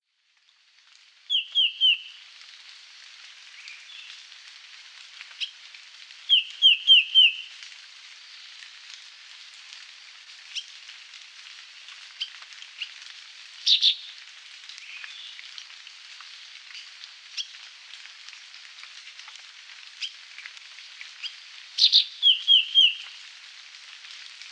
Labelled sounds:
Sultan Tit (Melanochlora sultanea)
- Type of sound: call, song
- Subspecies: flavocristata
- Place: Fraser's Hill, Pahang, Malaysia
- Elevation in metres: 820
- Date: 1988-02-15 08:00